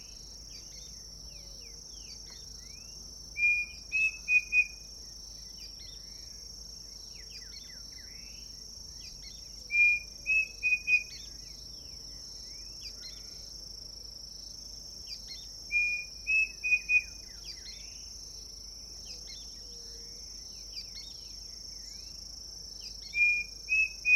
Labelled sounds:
Pavonine Cuckoo (Dromococcyx pavoninus)
- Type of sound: song